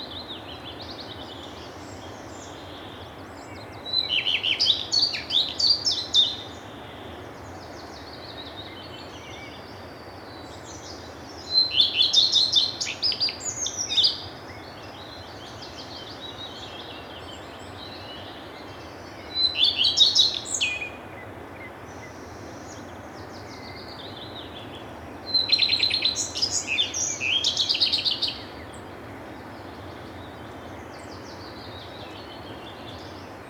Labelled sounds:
Common Redstart (Phoenicurus phoenicurus)
- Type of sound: song